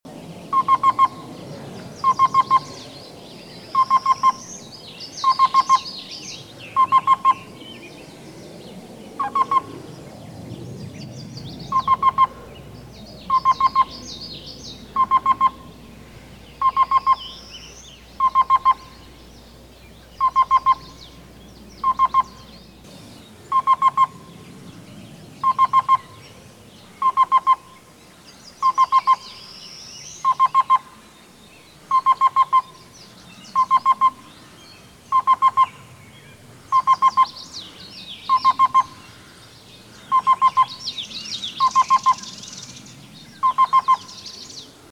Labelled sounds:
Black-billed Cuckoo (Coccyzus erythropthalmus)
- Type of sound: po-po-po song
- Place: Van Ness Road, Sussex County, New Jersey, United States
- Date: 2007-05-17